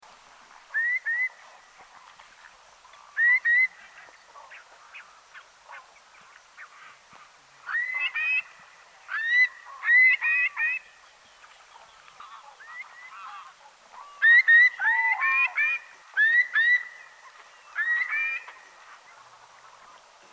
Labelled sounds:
Eurasian Curlew (Numenius arquata)
- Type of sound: call
- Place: near Desert Coursers, Zainabad, Gujarat, India
- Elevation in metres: 20
- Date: 2016-01-23 16:22